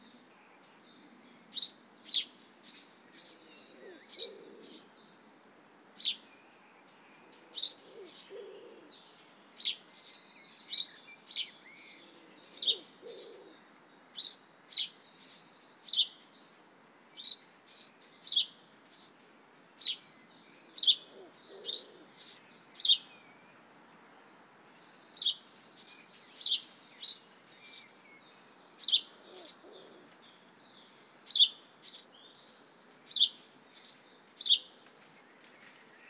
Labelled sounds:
House Sparrow (Passer domesticus)
- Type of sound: song
- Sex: male
- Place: Dunstall Wood, Wolverhampton, United Kingdom
- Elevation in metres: 130
- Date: 2022-04-18 07:19